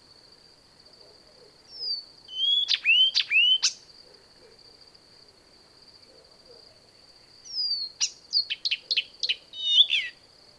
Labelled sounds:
Blyth's Reed Warbler (Acrocephalus dumetorum)
- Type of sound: song